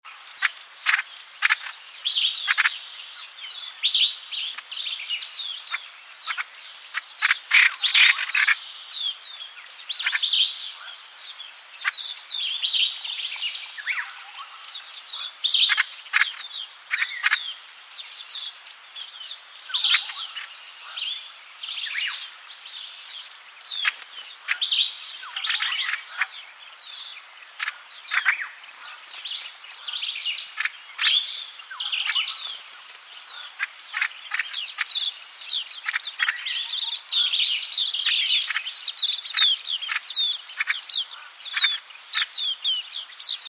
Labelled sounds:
Terrestrial Brownbul (Phyllastrephus terrestris)
- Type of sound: call
- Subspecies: terrestris
- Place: Bathurst, South Africa
- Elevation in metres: 200
- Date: 2010-09-09 7:31